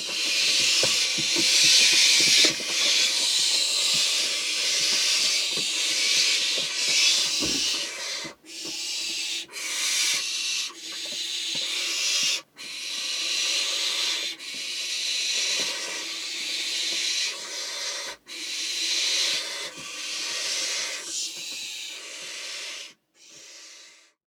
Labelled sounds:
Western Barn Owl (Tyto alba)
- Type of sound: begging call